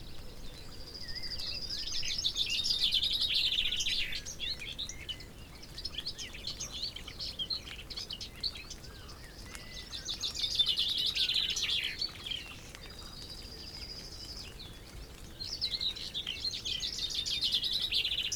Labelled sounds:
Common Chaffinch (Fringilla coelebs)
- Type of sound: song